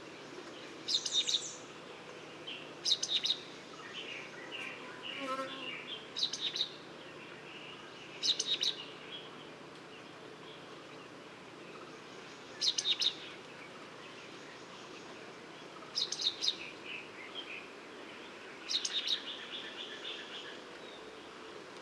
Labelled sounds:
Black Bulbul (Hypsipetes leucocephalus)
- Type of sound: call